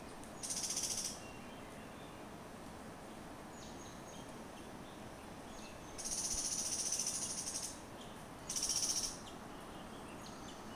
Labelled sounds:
Grey-headed Parrotbill (Psittiparus gularis)
- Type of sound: call
- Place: Sanming, Fujian, China
- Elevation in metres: 380
- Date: 2023-04-28 15:20